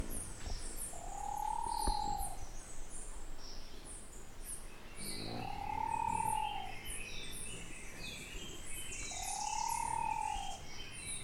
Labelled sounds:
Ruddy Pigeon (Patagioenas subvinacea)
- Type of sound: song
- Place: Milpe Bird Sanctuary MCF., Ecuador
- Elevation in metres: 1200
- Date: 2022-08-03 12:00